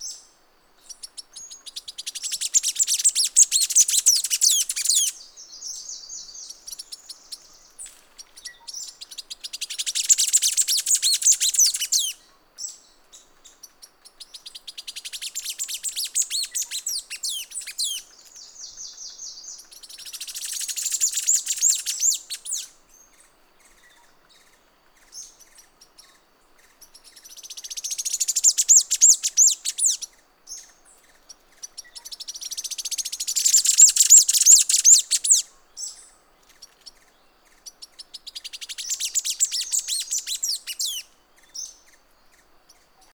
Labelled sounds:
Oleaginous Hemispingus (Sphenopsis frontalis)
- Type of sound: song